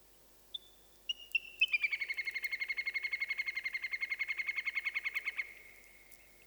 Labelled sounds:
Little Grebe (Tachybaptus ruficollis)
- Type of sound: call, flight call, nocturnal flight call, song
- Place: Nyköping Municipality, Södermanlands län, Sweden
- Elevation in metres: 30
- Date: 2020-07-13 02:14
- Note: In a pond without fish